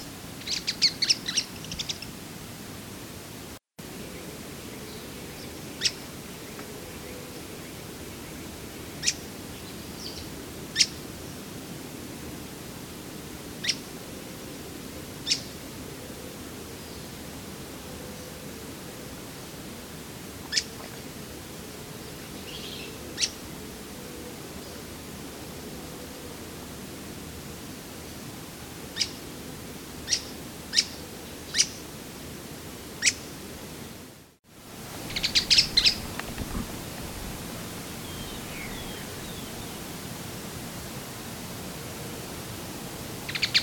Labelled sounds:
Necklaced Spinetail (Synallaxis stictothorax)